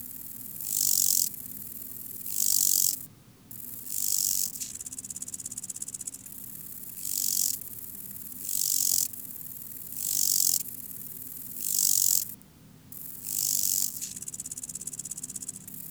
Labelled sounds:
Lesser Marsh Grasshopper (Chorthippus albomarginatus)
- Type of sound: courtship song